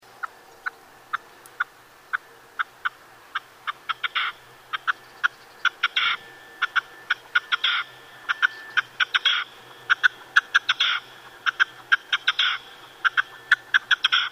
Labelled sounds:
Red-legged Partridge (Alectoris rufa)
- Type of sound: song
- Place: Bellaguarda, Les Solanes, Les Garrigues, Catalunya, Spain
- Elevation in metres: 650
- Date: 2016-08-19 09:47
- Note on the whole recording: background noise from windmills